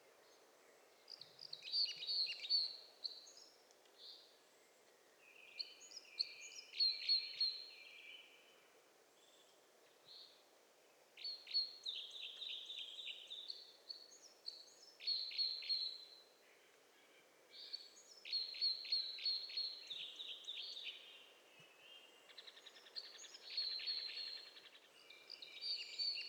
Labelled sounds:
Red Crossbill (Loxia curvirostra)
- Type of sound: song
- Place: Grande-Rivière Château, Jura, Bourgogne-Franche-Comté, France
- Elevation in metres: 1100
- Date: 2021-03-28 08:00